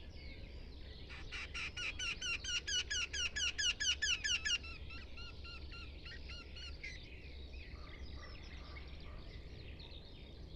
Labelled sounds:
Eurasian Wryneck (Jynx torquilla)
- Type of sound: song